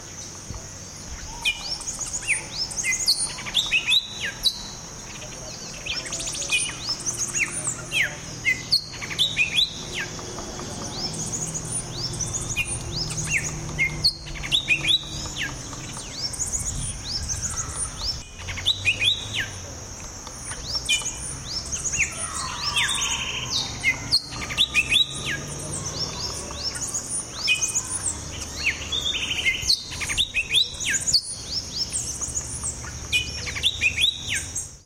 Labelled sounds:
Olivaceous Saltator (Saltator olivascens)
- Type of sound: song